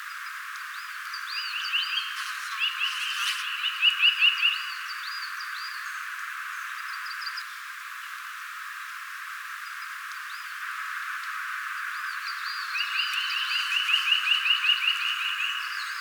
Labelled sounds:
Eurasian Nuthatch (Sitta europaea)
- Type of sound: call
- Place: Baikal Ringing Station, Tankhoy, Irkutsk, Russian Federation
- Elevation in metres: 440
- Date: 2018-05-30 15:32